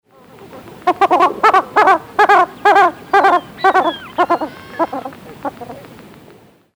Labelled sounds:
Red-fronted Coot (Fulica rufifrons)
- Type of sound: song
- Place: La Verdosa, 25 de Mayo, Buenos Aires, Argentina
- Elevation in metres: 25
- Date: 2001-10-20